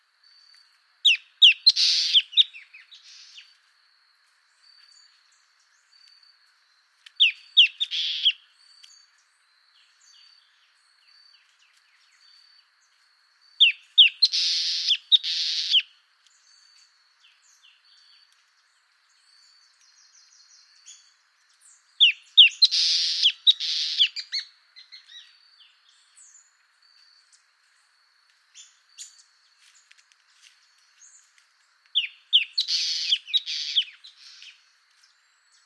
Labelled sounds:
Santa Marta Antbird (Drymophila hellmayri)
- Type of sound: song
- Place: Cebolletas, Sierra Nevada de Santa Marta, Ciénaga, Magdalena, Colombia
- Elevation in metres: 1800
- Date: 2016-12-16 07:30